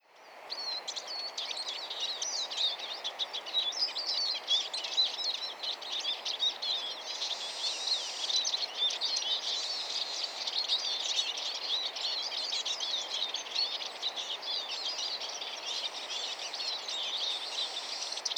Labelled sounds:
Eurasian Siskin (Spinus spinus)
- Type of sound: call, song
- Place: Sainte-Colombe-sur-Guette, Aude, Occitanie, France
- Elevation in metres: 1200
- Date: 2021-02-21 12:10